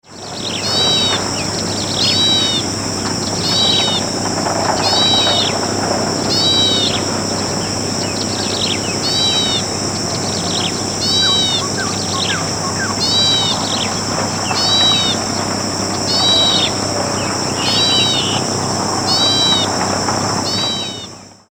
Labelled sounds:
Yellow-bellied Prinia (Prinia flaviventris)
- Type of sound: call
- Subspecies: latrunculus
- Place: Palangkaraya, Central Kalimantan, Borneo, Indonesia
- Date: 2012-09-11 06:00